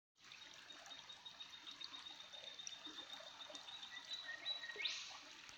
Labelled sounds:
Eastern Spinebill (Acanthorhynchus tenuirostris)
- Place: Sydney, New South Wales, Australia
- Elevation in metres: 0
- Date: 2020-11-22 15:30
- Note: This bird or birds were recorded in valley bushland of northern Sydney near a creek. I could not locate the birds in question, but these calls were being made regularly throughout the area